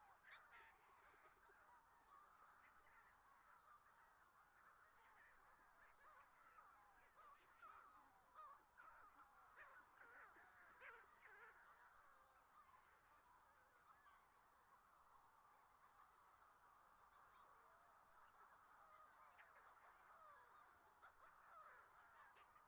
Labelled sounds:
Manx Shearwater (Puffinus puffinus)
- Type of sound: call